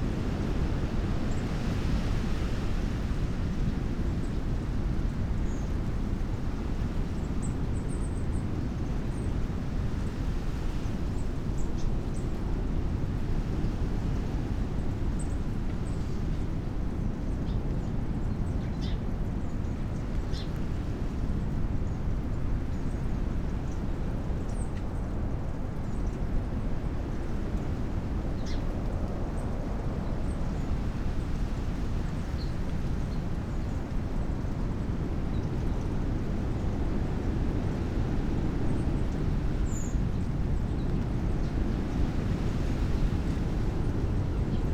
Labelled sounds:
Eurasian Tree Sparrow (Passer montanus)
- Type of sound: call, flight call
- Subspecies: montanus
- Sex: female, male
- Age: adult
- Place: Bempton Cliffs (near Bempton), East Riding of Yorkshire, England, United Kingdom
- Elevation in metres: 100
- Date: 2021-12-05 09:30
- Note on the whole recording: Tree sparrow call soundscape ... xlr sass to Zoom H5 ... time edited ... unattended recording ... at the bird feeders on the reserve ... windy ... footfall